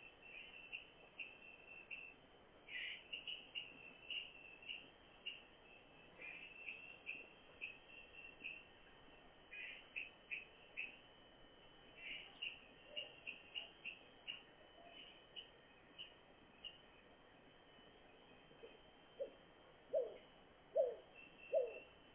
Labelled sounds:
Mottled Owl (Strix virgata)
- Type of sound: song